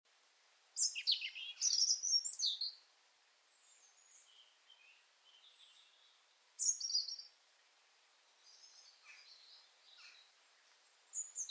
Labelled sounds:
European Robin (Erithacus rubecula)
- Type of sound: song
- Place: Underhill Farm, Peak National Park, Staffordshire, England, United Kingdom
- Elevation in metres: 340
- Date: 2017-10-05 09:30
- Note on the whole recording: Singing from a small ash tree around 3m high